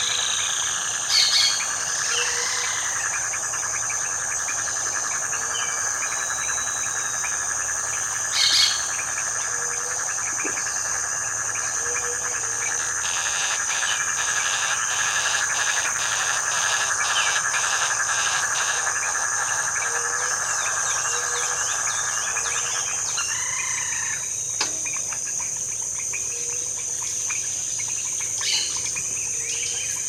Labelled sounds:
Greater Ani (Crotophaga major)
- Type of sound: song